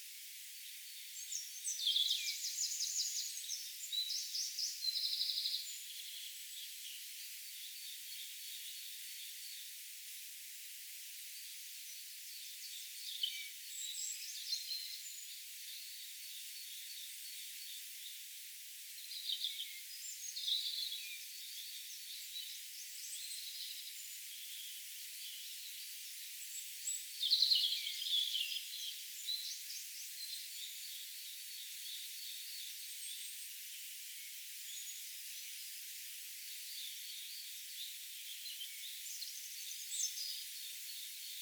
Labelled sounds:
European Robin (Erithacus rubecula)
- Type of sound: song